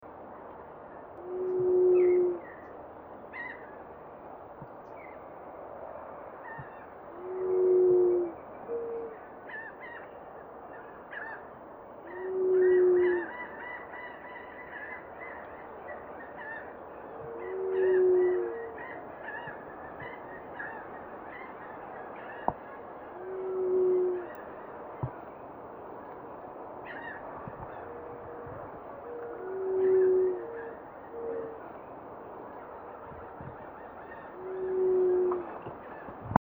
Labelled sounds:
Key West Quail-Dove (Geotrygon chrysia)
- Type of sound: song
- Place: Cayo Coco, Cuba
- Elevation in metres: 0
- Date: 2015-04-20